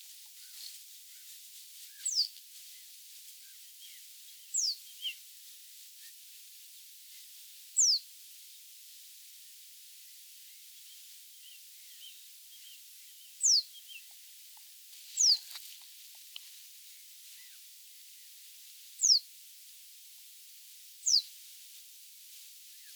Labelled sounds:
Common Reed Bunting (Emberiza schoeniclus)
- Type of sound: call
- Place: Gmina Podegrodzie (near Nowy Sącz), Nowy Sącz, Małopolskie, Poland
- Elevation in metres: 300
- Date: 2021-03-28 12:00